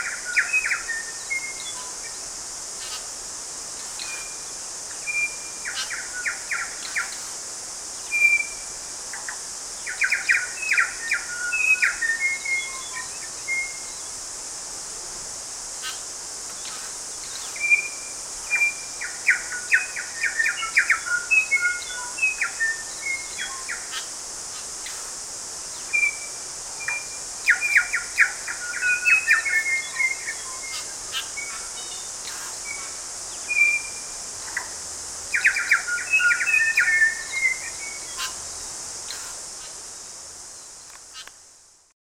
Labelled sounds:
New Zealand Bellbird (Anthornis melanura)